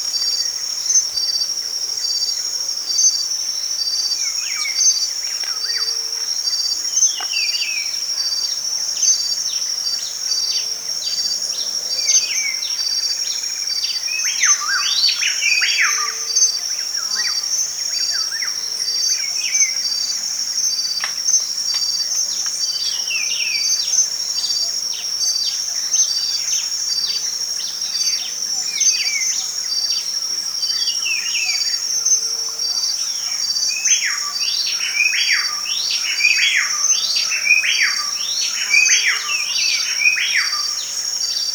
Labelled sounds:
Buff-throated Saltator (Saltator maximus)
- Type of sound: song